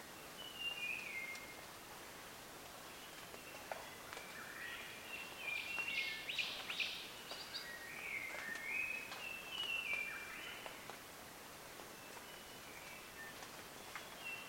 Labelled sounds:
Olive-flanked Ground Robin (Cossypha anomala)
- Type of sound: song
- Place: Dibililo camp, Mafwemiro forest, Mpwapwa, Dodoma Region, Tanzania
- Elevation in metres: 1972
- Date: 2019-06-24 07:12